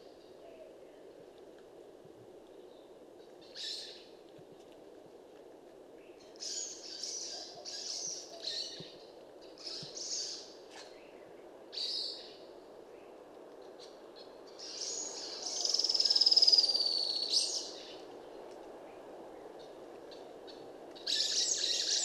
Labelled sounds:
Sulphur-bellied Flycatcher (Myiodynastes luteiventris)
- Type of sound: call